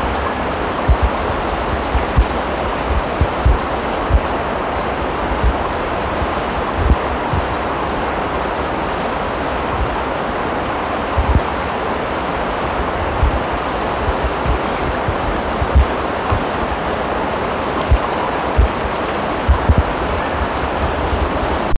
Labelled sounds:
Yellow-rumped Antwren (Euchrepomis sharpei)
- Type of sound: Song